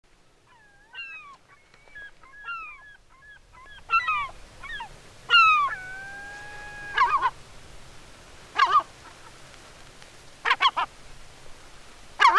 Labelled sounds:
Glaucous Gull (Larus hyperboreus)
- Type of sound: call
- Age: adult
- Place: Gaswell Road, Utqiagvik, North Slope, Alaska, United States
- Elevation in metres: 10
- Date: 2021-07-30 00:00
- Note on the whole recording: Two adult birds calling as they flew around, close overhead. Sun still up at midnight on the tundra